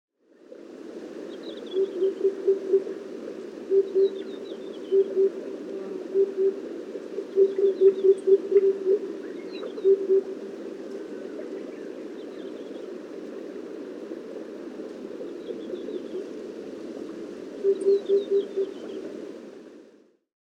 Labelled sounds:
Oriental Cuckoo (Cuculus optatus)
- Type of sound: song
- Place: Rausu pass, Hokkaido, Japan
- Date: 2015-06-04 8:30